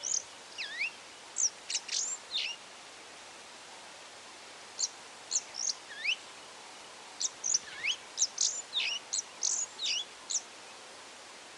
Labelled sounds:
Fiscal Flycatcher (Melaenornis silens)
- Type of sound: song